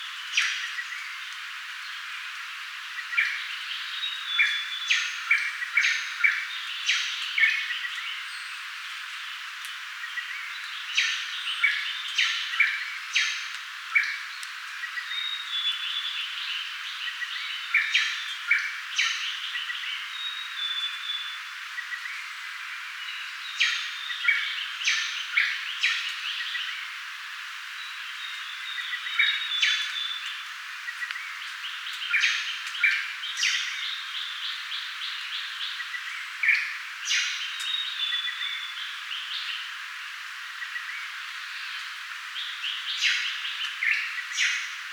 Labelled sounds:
Common Square-tailed Drongo (Dicrurus ludwigii)
- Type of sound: call
- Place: Vikongwa camp and general area, Ndundulu, Udzungwa Mts, Tanzania
- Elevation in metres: 1385
- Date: 2018-11-02 06:16
- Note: Volume increase and high pass filter applied using Audacity. A feeding party passed through the camp - with the sq.drongo as the party leader